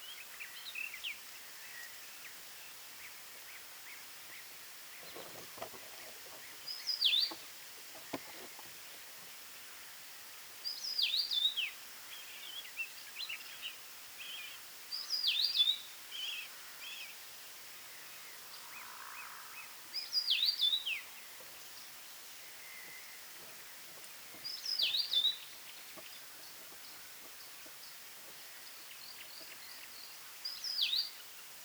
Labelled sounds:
Common Rosefinch (Carpodacus erythrinus)
- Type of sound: song